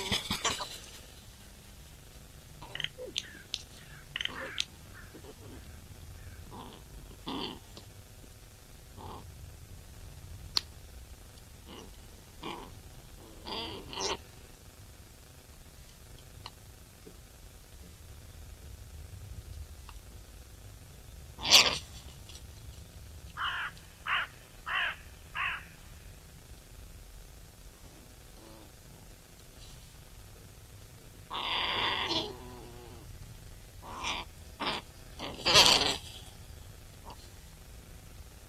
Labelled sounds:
Hooded Crow (Corvus cornix)